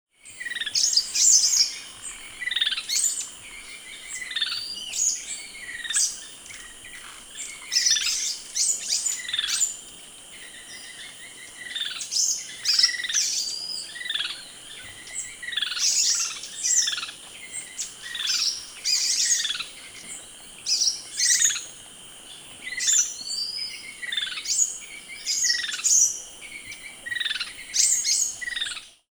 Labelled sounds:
Yellow-bellied Dacnis (Dacnis flaviventer)
- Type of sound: call
- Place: Cristalino Jungle Lodge, MT, Brazil
- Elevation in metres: 200
- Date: 2011-08-18 17:20
- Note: In large mixed flock, birds agitated by presence of White-browed Hawk